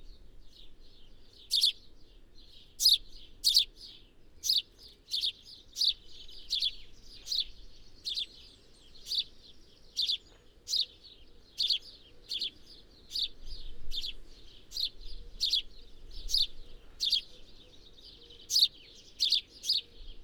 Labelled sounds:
House Sparrow (Passer domesticus)
- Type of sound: song